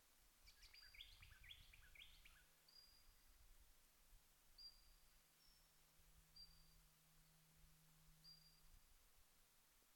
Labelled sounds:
Rufous Treecreeper (Climacteris rufus)
- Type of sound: call
- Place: Beekeeper Road, Flynn, Shire of York, Western Australia, Australia
- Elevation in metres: 300
- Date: 2021-04-14 09:00
- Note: Rufous Treecreeper call is the high-pitched 'peep' heard throughout the recording. High-pass filter run in Audacity to remove background noise, otherwise recording not modified. Weather cold (16-17 degrees Celsius) and sunny, no cloud cover